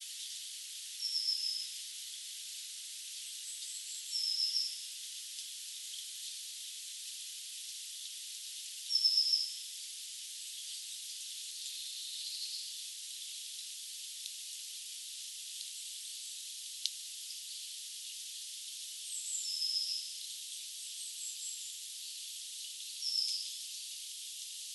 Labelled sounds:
Dunnock (Prunella modularis)
- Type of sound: thrillcall
- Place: Siebentischwald, Augsburg, Bavarian Swabia, Bavaria, Germany
- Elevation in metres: 500
- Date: 2014-08-28 07:30